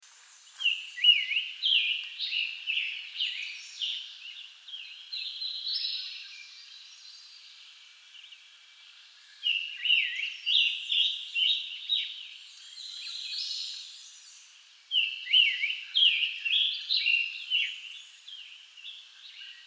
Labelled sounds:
Scarlet Tanager (Piranga olivacea)
- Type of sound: song
- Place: Swift Camp Creek Trail, Daniel Boone N.F., Kentucky, United States
- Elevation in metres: 340
- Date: 2023-05-14 07:59